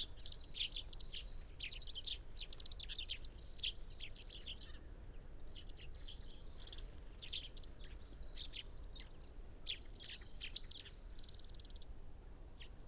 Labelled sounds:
Eurasian Tree Sparrow (Passer montanus)
- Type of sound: call